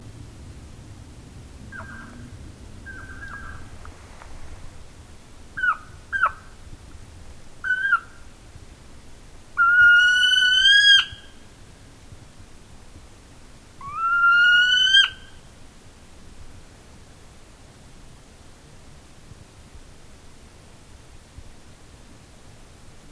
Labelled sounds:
Northern Saw-whet Owl (Aegolius acadicus)
- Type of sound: alarm call, call
- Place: Angeles National Forest, Angeles Crest Highway mile 44.0, Los Angeles County, California, United States
- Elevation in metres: 1500
- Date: 2017-11-03 22:21